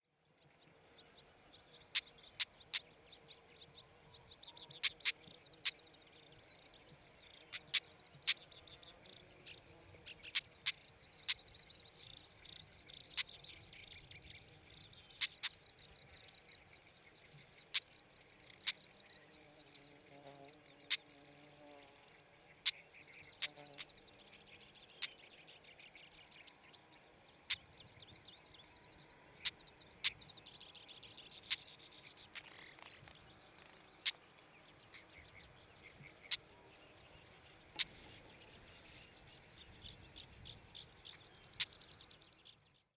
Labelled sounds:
Stejneger's Stonechat (Saxicola stejnegeri)
- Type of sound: alarm call
- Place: Muraviovka Park, Russian Federation
- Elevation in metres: 120
- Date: 2016-06-09 14:23
- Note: same as in XC393819